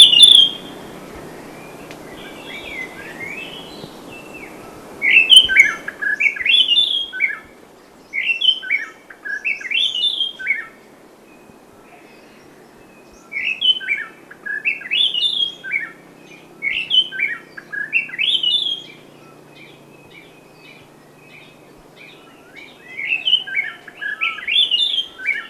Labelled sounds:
Tanzanian Illadopsis (Illadopsis distans)
- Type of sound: song